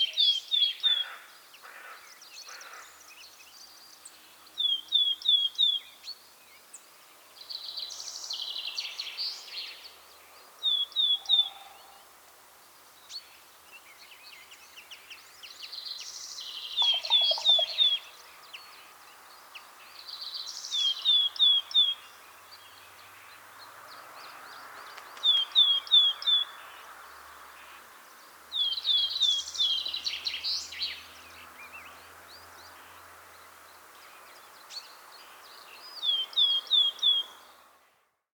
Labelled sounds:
Caspian Tit (Poecile hyrcanus)
- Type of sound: song